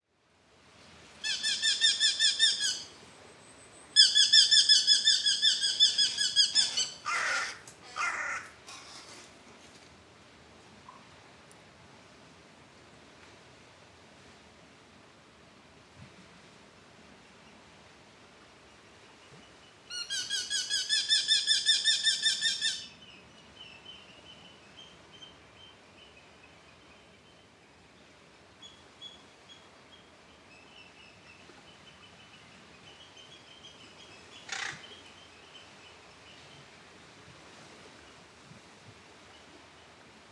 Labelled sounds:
Eurasian Hobby (Falco subbuteo)
- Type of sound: call
- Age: adult
- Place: Bådahällan, Umeå Municipality, Västerbotten County, Sweden
- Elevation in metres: 0
- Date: 2023-04-28 16:00
- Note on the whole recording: SNR 50dB (ISO/ITU). EH interacting with Hooded Crow at potential breeding site